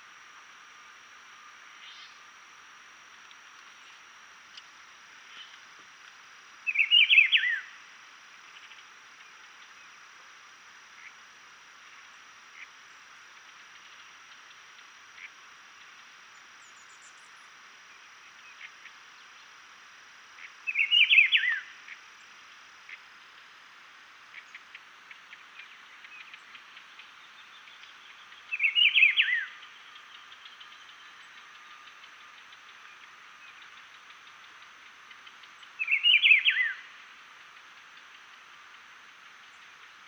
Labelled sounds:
Rufous-browed Peppershrike (Cyclarhis gujanensis)
- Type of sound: call